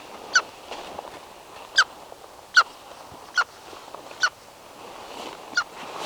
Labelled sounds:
Parasitic Jaeger (Stercorarius parasiticus)
- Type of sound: call, flight call
- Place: Eastern Region, Iceland
- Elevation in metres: 10
- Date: 2018-08-02 20:00